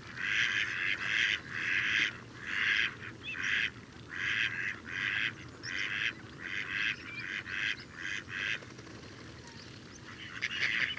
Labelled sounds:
Mallard (Anas platyrhynchos)
- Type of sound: call